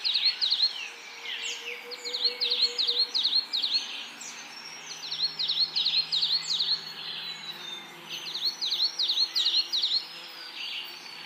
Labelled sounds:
Rufous-crowned Greenlet (Hylophilus poicilotis)
- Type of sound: song